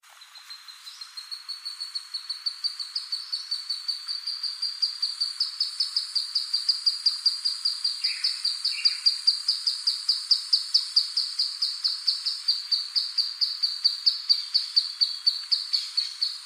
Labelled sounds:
Plain-winged Woodcreeper (Dendrocincla turdina)
- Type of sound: song
- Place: Red Trail, Reserva Ecologica Guapiaçu, RJ, Brazil
- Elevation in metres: 700
- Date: 2015-11-29 10:00